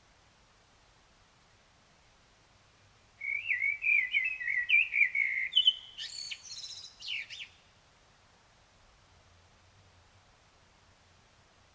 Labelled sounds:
Common Blackbird (Turdus merula)
- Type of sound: song